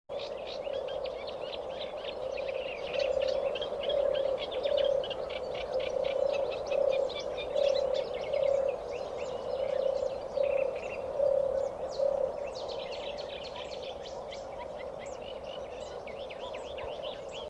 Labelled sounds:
European Turtle Dove (Streptopelia turtur)
- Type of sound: song
- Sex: male
- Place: charca de diego puertas, los palacios, sevilla, andalucía, Spain
- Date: 2015-05-20
- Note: Archivo muy filtrado por mi amigo Jesús López, esta especie es difícil de grabar debido al bajo tono de su arrullo y a causa de su timidez. Esta charca fue causada por unas estracciones de grava que pusieron al descubierto una surgencia de agua. El lugar, posteriormente, fue colonizado por un gran tarajal y se formó una colonia de ardéidos, sobre todo Bubulcu Ibis, Nicticorax Nicticorax y Egretta Garzetta. Antaño la charca estaba rodeada de olivares y viñedos donde habitaba una gran población de Cercotrichas Galactotes, pero hoy día esos cultivos han sido sustituídos por algodón sobre todo. Además han aparecido casas y chalés en la zona dando como resultado una degradación del entorno